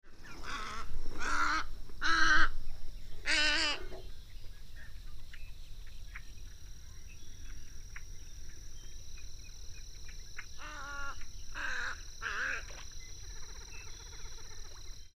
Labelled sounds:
Tricolored Heron (Egretta tricolor)
- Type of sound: call
- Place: Ochopee, Collier County, Florida, United States
- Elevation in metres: 0
- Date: 2022-02-26 07:12